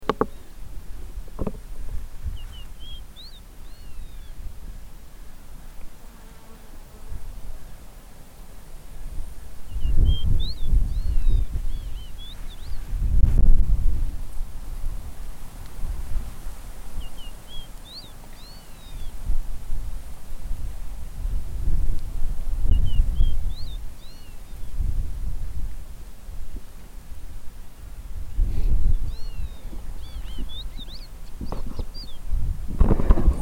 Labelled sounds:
Ibera Seedeater (Sporophila digiacomoi)
- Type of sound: song
- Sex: male
- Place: Ituzaingó, Corrientes, Argentina
- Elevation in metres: 70
- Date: 2011-12-13 12:00
- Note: Ind.22 Sporophila digiacomoi sp. nov. (Lopez-Lanus 2015). BLL 340-002. Corte original total (especimen acustico para estudio)